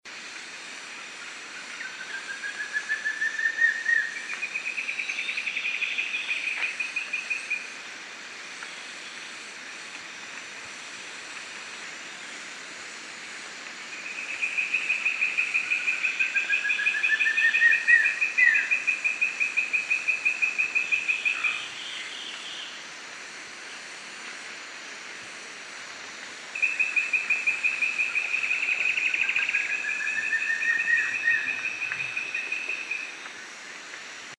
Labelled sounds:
Greyish Mourner (Rhytipterna simplex)
- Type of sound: call
- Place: Parque Estadual Chandless, Santa Rosa do Purus, Acre, Brazil
- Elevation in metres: 250
- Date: 2008-08-04 9:56
- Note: DCB 624-11a